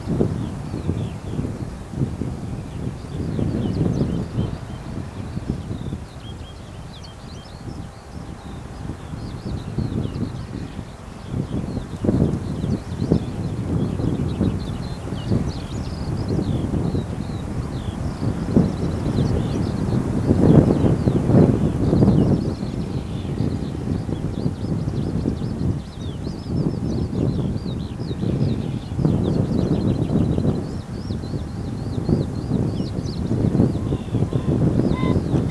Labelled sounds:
Eurasian Skylark (Alauda arvensis)
- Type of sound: song